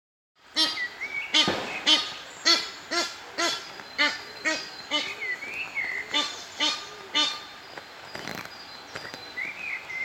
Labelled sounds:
Egyptian Goose (Alopochen aegyptiaca)
- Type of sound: call
- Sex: male
- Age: adult
- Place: Arrondissement Antwerpen (near Antwerpen), Antwerpen, Vlaams Gewest, Belgium
- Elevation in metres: 10
- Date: 2019-04-28
- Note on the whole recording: Normalised at -3dB, High pass filter applied (250Hz) Birds were on the ground while calling